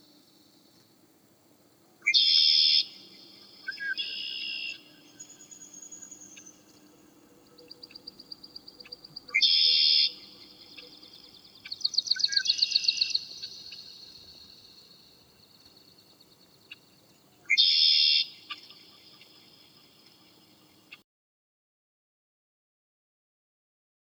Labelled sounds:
Red-winged Blackbird (Agelaius phoeniceus)
- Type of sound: song